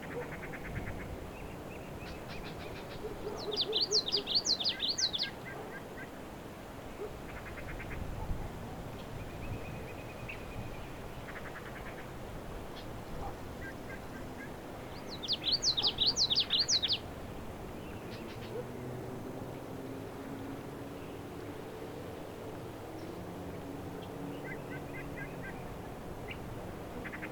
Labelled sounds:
Common Yellowthroat (Geothlypis trichas)
- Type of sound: song